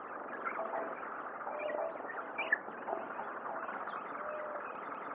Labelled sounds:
Namaqua Dove (Oena capensis)
- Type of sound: song
- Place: Brandvlei area, Northern Cape, South Africa
- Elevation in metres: 900
- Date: 2018-12-16 04:22